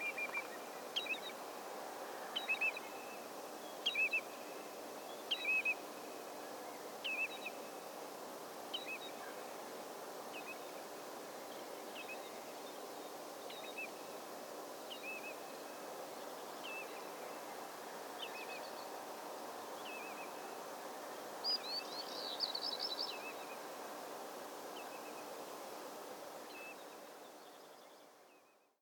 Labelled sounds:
Common Redshank (Tringa totanus)
- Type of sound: nocturnal flight call